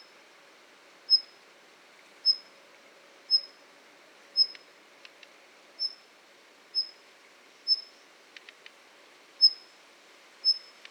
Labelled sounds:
Daurian Redstart (Phoenicurus auroreus)